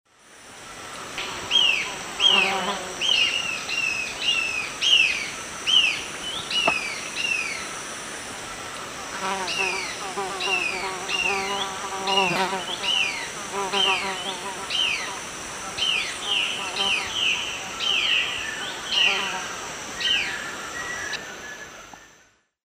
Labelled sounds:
White-eared Jacamar (Galbalcyrhynchus leucotis)
- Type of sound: call
- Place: Pastaza: Kapawi area, left bank Río Pastaza, Ecuador
- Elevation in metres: 250